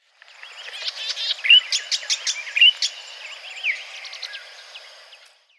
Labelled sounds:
Golden-headed Cisticola (Cisticola exilis)
- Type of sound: call, song
- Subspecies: equicaudatus
- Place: Radar Station Road, Khao Yai National Park, Thailand
- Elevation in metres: 750
- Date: 2016-04-26 07:30